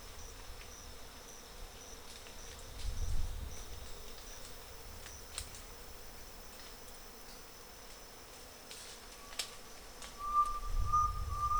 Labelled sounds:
Undulated Tinamou (Crypturellus undulatus)
- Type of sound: song